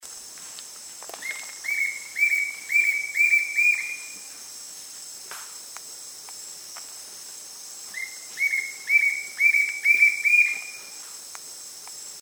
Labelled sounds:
Bright-rumped Attila (Attila spadiceus)
- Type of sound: song
- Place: Bosque de los Carpinteros - San Jorge/Morelia, Caquetá, Colombia
- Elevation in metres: 260
- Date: 2021-01-09 04:00